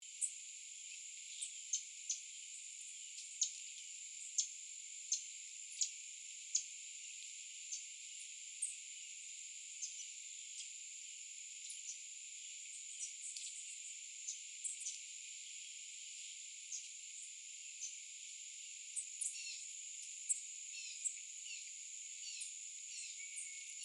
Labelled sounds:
Palm Warbler (Setophaga palmarum)
- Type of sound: call
- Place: Viñales, Pinar del Río, Cuba
- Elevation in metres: 120
- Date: 2014-12-20 16:35
- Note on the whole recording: Location approximate, but recorded in short grass field by side of road past Magote La Esmeralda. Cuban Grassquits can be heard in the background, the same birds as in XC212779. Small group of foraging Palm Warblers, Cuban Grassquits and Yellow-faced Grassquits, with calling Palm Warblers tending to be to side of group, briefly perching in low bushes. Recording filtered to remove very high and low frequency background noise (primarily road noise)